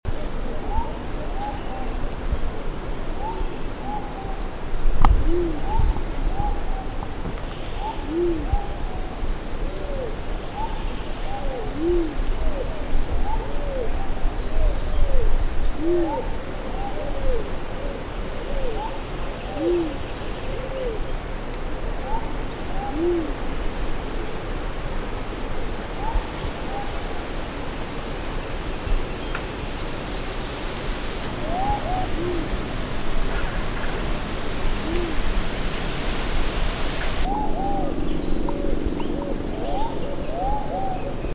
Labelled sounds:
Timor Cuckoo-Dove (Macropygia magna)
- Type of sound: song
- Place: unspecified location on Timor, Indonesia
- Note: Recorded in Timor by James Eaton July 2011